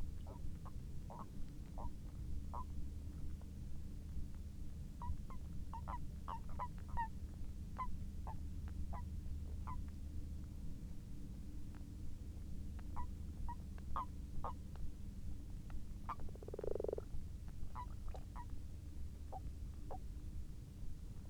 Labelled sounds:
Common Toad (Bufo bufo)
- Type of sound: advertisement call